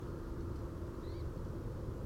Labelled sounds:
Brambling (Fringilla montifringilla)
- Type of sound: nocturnal flight call
- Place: Saint-Junien, Haute-Vienne, Nouvelle-Aquitaine, France
- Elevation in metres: 220
- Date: 2021-11-04 06:41